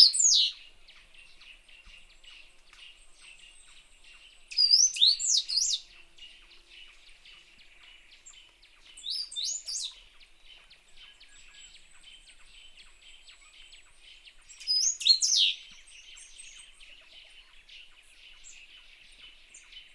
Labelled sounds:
Tricolored Brushfinch (Atlapetes tricolor)
- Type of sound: song